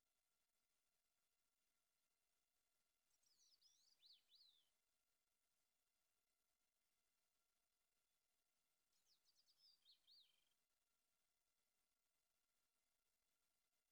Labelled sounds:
Grey-cheeked Thrush (Catharus minimus)
- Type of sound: song